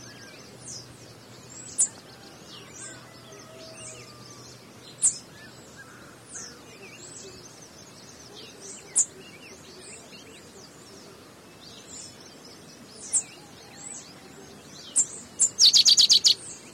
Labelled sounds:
Pale-headed Brushfinch (Atlapetes pallidiceps)
- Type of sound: subsong